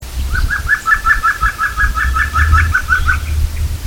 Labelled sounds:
European Green Woodpecker (Picus viridis)
- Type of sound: call
- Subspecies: karelini
- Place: Zlatinata, Strelcha, Pazardzhik Province, Bulgaria
- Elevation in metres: 480
- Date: 2015-03-04 15:16